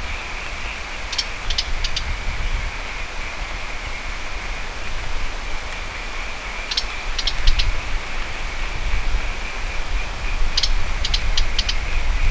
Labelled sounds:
Malagasy Brush Warbler (Nesillas typica)